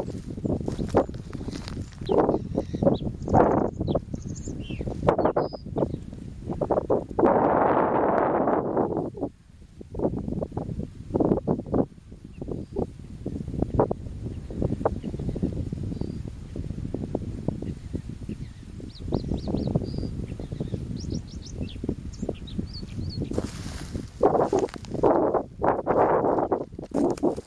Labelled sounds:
Bluethroat (Luscinia svecica)
- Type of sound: song